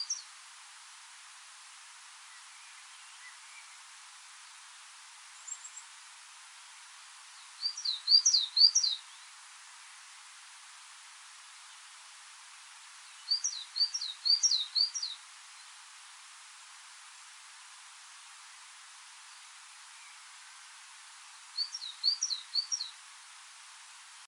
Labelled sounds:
Coal Tit (Periparus ater)
- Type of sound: song